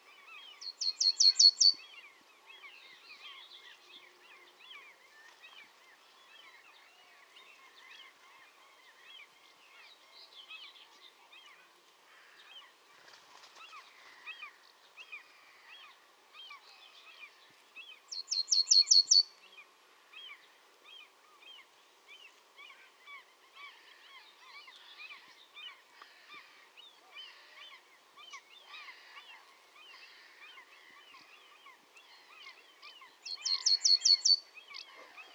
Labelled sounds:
Yellowhammer (Emberiza citrinella)
- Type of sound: song
- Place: Sääre, Saaremaa Parish, Saare maakond, Estonia
- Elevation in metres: 0
- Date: 2020-07-10 06:00